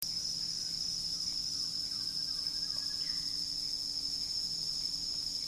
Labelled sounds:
Greyish Mourner (Rhytipterna simplex)
- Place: Explorer's Inn, Tambopata, Peru
- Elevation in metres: 100